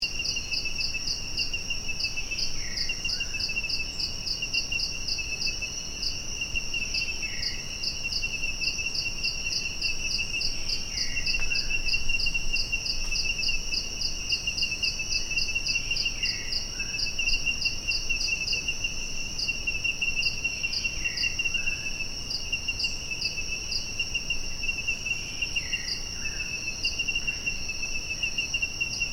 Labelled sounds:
Fanti Drongo (Dicrurus atactus)
- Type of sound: song
- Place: Cavalla Forest, Grand Gedeh, Liberia
- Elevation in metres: 240
- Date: 2013-02-08 06:30
- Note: A lot of insect noise in foreground .WAV file available